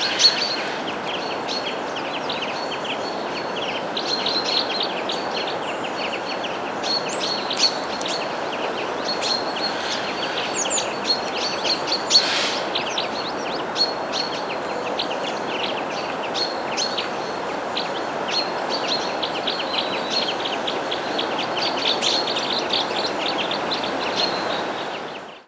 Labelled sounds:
Red Crossbill (Loxia curvirostra)
- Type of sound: flight call